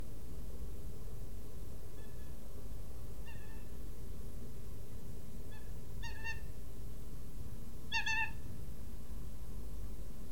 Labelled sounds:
Eurasian Coot (Fulica atra)
- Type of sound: flight call, nocturnal flight call
- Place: Great Britain (near Hunmanby), North Yorkshire, England, United Kingdom
- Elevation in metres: 60
- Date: 2020-03-25 20:59